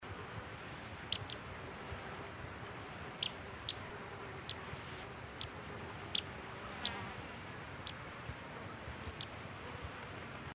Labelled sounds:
Snowy-throated Kingbird (Tyrannus niveigularis)
- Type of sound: call
- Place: Guayas: 3 km E Punta Blanca, Ecuador
- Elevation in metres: 20
- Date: 1993-04-23 17:25